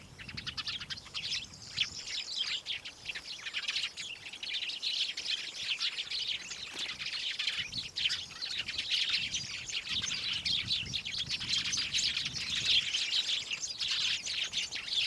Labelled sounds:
Eurasian Tree Sparrow (Passer montanus)
- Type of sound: call
- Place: Gmina Poniec (near Pudliszki), Gostyń County, Greater Poland Voivodeship, Poland
- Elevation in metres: 90
- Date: 2023-01-08 12:15